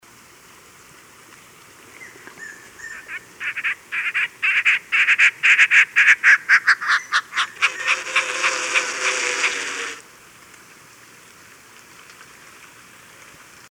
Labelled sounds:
Imperial Snipe (Gallinago imperialis)
- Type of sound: song
- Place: Pichincha: Loma Yanayacu Polylepis forest, Volcán Pichincha, Ecuador
- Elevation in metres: 3700
- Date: 1993-01-14 18:37